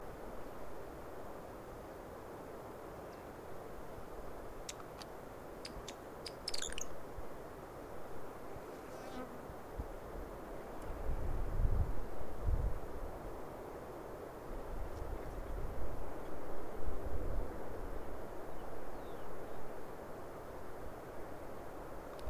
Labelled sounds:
Hudson's Black Tyrant (Knipolegus hudsoni)
- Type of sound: song
- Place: Rio Negro, Argentina
- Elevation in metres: 10
- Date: 2008-11-24 15:00